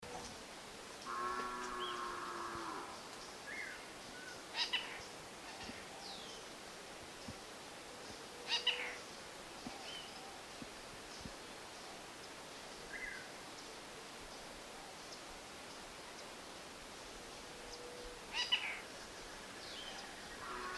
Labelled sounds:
Squirrel Cuckoo (Piaya cayana)
- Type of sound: call
- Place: El Congo, Chinandega, Nicaragua
- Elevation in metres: 60
- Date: 2015-10-08 08:00